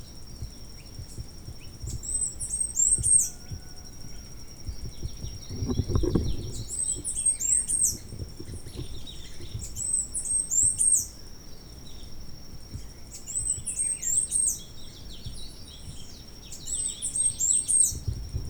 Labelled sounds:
Black-headed Brushfinch (Arremon atricapillus)
- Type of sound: song
- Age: adult
- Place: Bituima, Cundinamarca, Colombia
- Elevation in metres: 1300
- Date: 2020-11-16 10:00